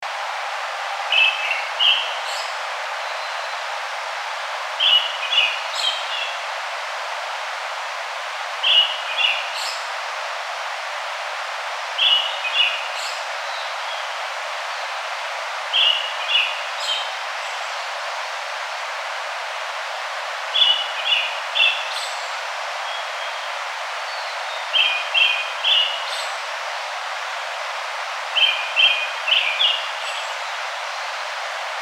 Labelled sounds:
Brown-headed Thrush (Turdus chrysolaus)
- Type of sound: song
- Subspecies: chrysolaus
- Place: Off route 135, near Furano, Hokkaido Prefecture, Japan
- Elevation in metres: 300
- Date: 2013-06-25 05:39
- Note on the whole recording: Singing high in the canopy of deciduous forest. Although not seen singing, this species was present. [and compare the recording with XC79378 from Honshu]